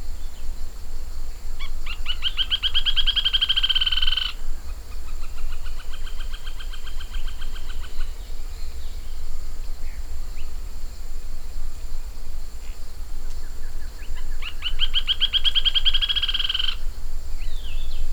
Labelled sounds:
Cinereous-breasted Spinetail (Synallaxis hypospodia)
- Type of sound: song